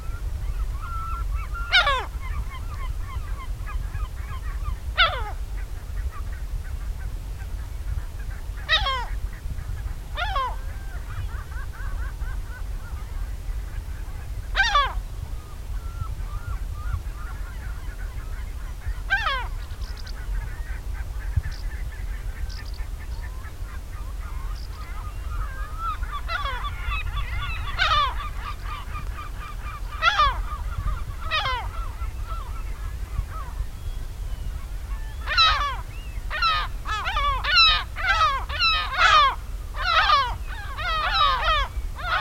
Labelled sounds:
Lesser Black-backed Gull (Larus fuscus)
- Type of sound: call